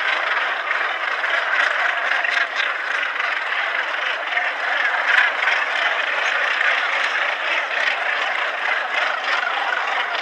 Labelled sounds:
Northern Gannet (Morus bassanus)
- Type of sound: call